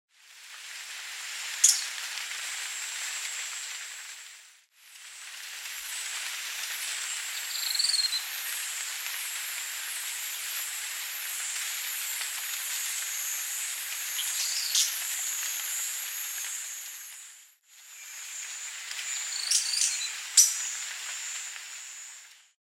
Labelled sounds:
Red-capped Manakin (Ceratopipra mentalis)
- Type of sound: call, contact and foraging calls
- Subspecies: minor
- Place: Esmeraldas: Corriente Grande, Río Chimbagal, Ecuador
- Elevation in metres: 100
- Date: 2001-04-23